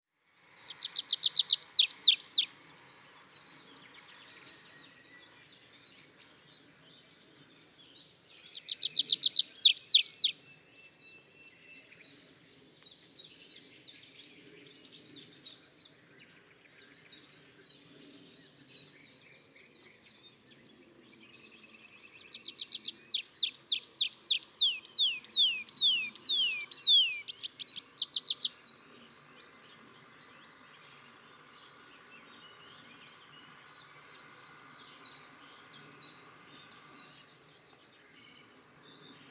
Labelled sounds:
Tree Pipit (Anthus trivialis)
- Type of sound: song
- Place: Breuil-Magné, Charente-Maritime, Nouvelle-Aquitaine, France
- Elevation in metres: 0
- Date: 2024-04-07 08:30